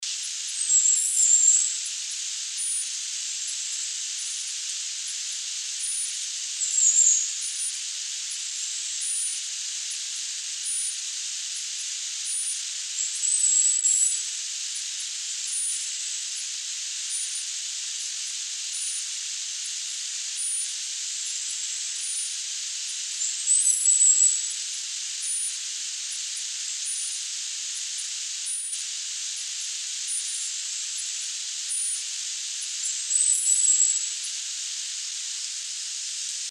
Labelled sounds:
Bornean Stubtail (Urosphena whiteheadi)
- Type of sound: song
- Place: Bukit Ular trail, Mount Kinabalu, Sabah, Borneo, Malaysia
- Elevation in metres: 1900